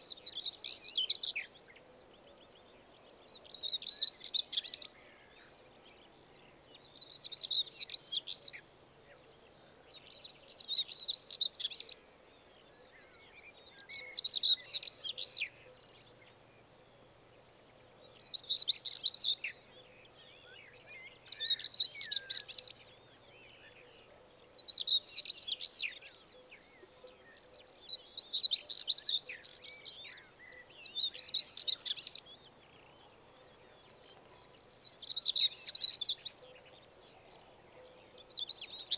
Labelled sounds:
European Stonechat (Saxicola rubicola)
- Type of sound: song